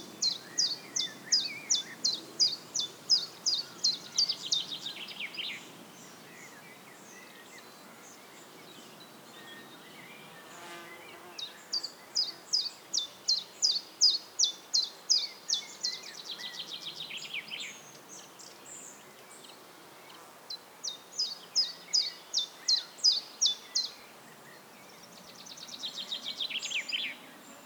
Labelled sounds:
Common Chiffchaff (Phylloscopus collybita)
- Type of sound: song